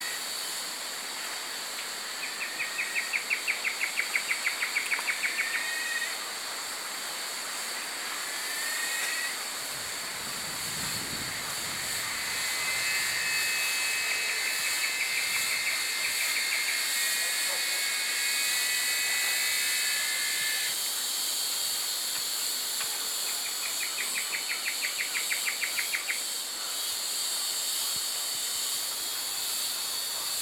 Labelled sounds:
Black-hooded Antwren (Formicivora erythronotos)
- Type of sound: song
- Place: Sertão de Mambucaba - Angra dos Reis - RJ, Brazil
- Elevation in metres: 10
- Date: 2011-12-27 14:03